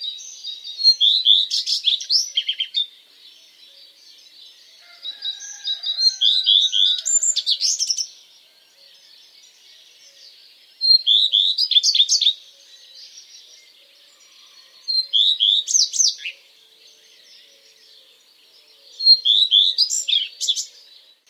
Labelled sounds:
Common Redstart (Phoenicurus phoenicurus)
- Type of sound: song